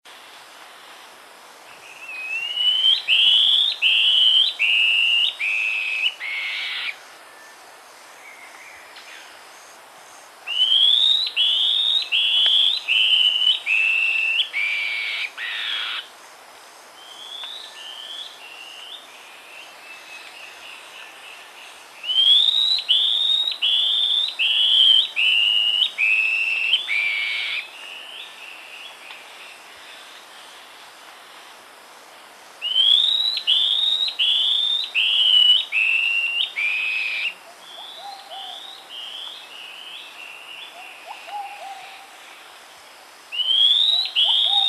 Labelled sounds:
White-throated Antbird (Oneillornis salvini)
- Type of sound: alarm call, call, song
- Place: Parque Estadual Chandless, Santa Rosa do Purus, Acre, Brazil
- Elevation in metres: 220
- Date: 2008-08-03 15:50